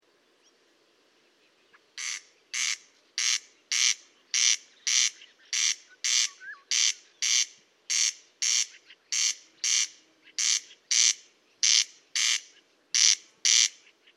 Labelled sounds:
Corn Crake (Crex crex)
- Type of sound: song
- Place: Bialowieza, Poland
- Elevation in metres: 160
- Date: 2012-05-10